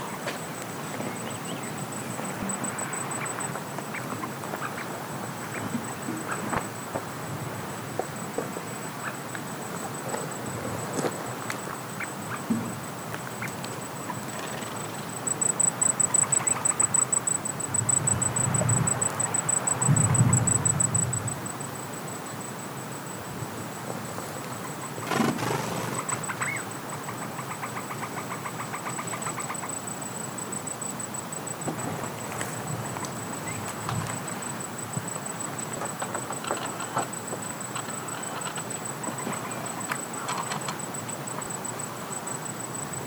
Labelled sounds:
Palkachupa Cotinga (Phibalura boliviana)
- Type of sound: call